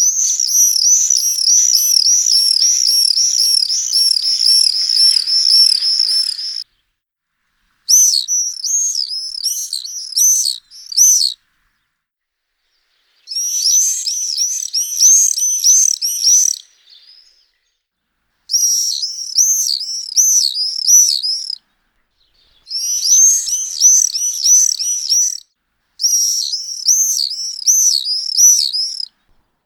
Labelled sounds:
Common Swift (Apus apus)